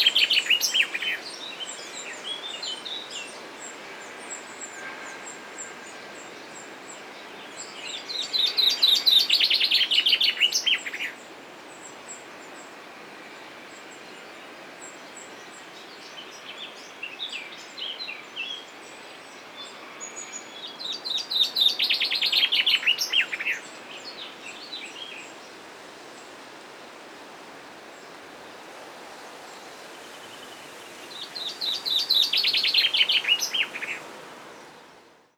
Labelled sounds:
Common Chaffinch (Fringilla coelebs)
- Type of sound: song